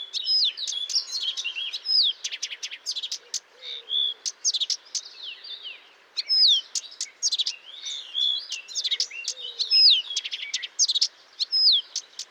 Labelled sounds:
Blyth's Reed Warbler (Acrocephalus dumetorum)
- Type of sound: song